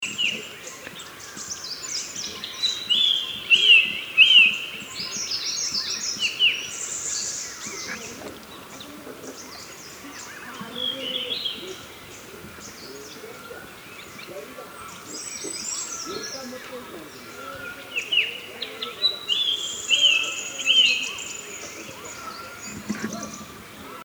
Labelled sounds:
Black-winged Cuckooshrike (Lalage melaschistos)
- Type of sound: song
- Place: Lama Camp, near Eaglenest WLS, Arunachal Pradesh, India
- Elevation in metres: 2400
- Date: 2019-04-22 07:00